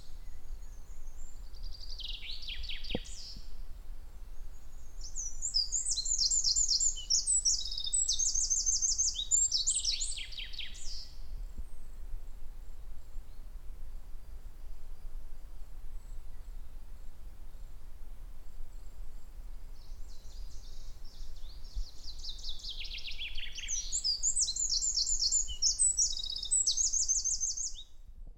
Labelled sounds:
Eurasian Wren (Troglodytes troglodytes)
- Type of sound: song